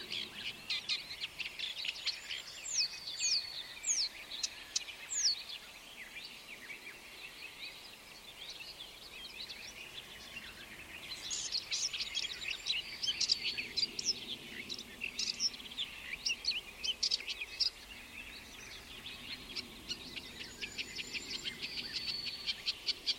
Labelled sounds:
Red-backed Shrike (Lanius collurio)